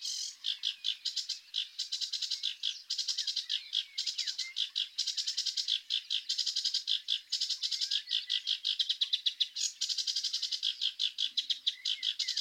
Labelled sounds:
Sedge Warbler (Acrocephalus schoenobaenus)
- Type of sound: song